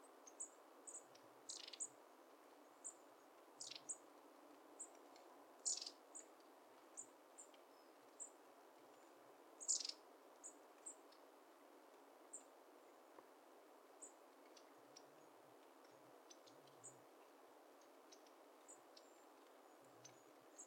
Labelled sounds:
Long-tailed Tit (Aegithalos caudatus)
- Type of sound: call
- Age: adult
- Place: Arrondissement de Saint-Girons (near Bethmale), Ariège, Occitanie, France
- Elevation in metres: 1400
- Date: 2021-03-23 19:00
- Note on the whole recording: Recorded with a Sennheiser ME66 connected to a ZOOM H4n. A group foraging in beeches